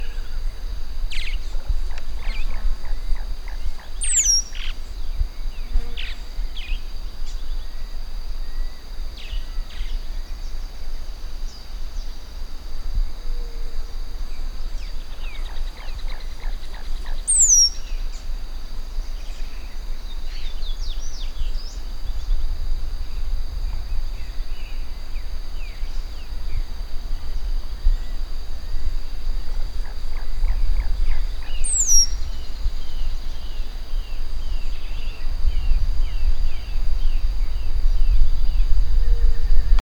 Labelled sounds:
Shiny Cowbird (Molothrus bonariensis)
- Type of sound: song
- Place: Macarani, Bahia, Brazil
- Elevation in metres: 320
- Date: 2016-09-27 10:30